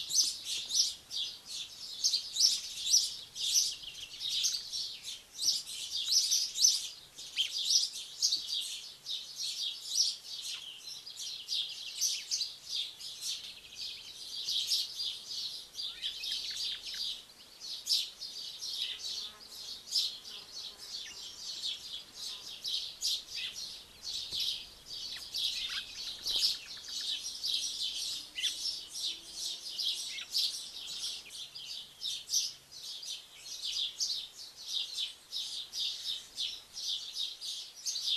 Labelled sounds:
House Sparrow (Passer domesticus)